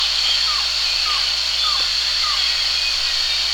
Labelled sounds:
Mountain Trogon (Trogon mexicanus)
- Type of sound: song
- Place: Tamaulipas, Rancho del Cielo, Mexico
- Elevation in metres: 1280
- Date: 1983-06-05